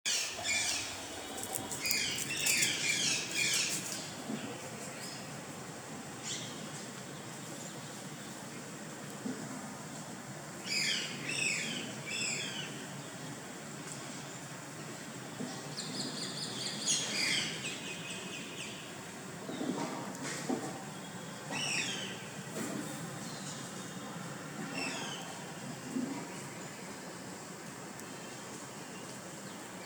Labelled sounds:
Alexandrine Parakeet (Psittacula eupatria)
- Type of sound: call, flight call
- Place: New Delhi, South East Delhi, Delhi, India
- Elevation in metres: 240
- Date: 2019-05-20 17:00
- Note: At least three birds partly seen from under the tree